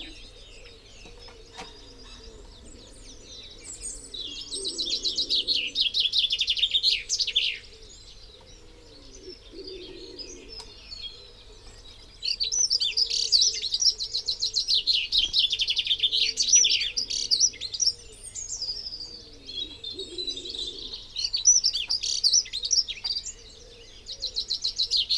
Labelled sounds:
Common Chaffinch (Fringilla coelebs)
- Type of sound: song